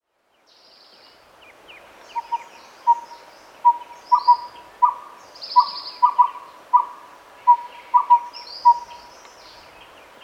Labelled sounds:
Collared Owlet (Taenioptynx brodiei)
- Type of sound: song
- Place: Doi Chiang Dao, Den Ya Kat substation, Thailand
- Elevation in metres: 1500
- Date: 2014-12-19 17:45